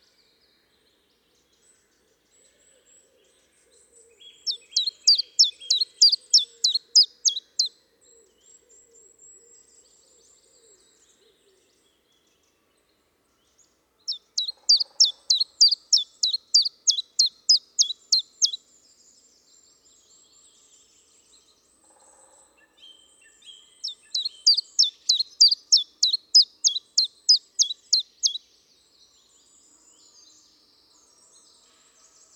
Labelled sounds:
Common Chiffchaff (Phylloscopus collybita)
- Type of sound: song